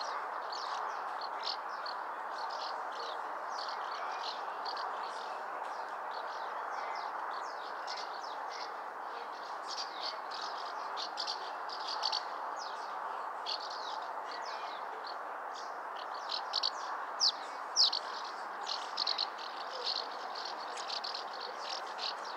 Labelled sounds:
Common House Martin (Delichon urbicum)
- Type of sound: flight call